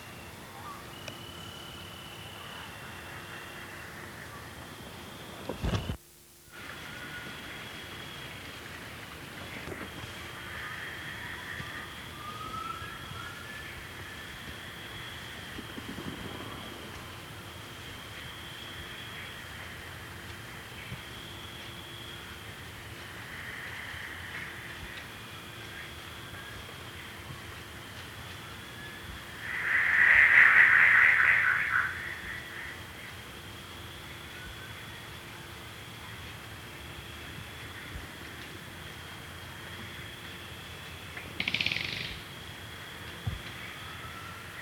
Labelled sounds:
Sickle-winged Guan (Chamaepetes goudotii)
- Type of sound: call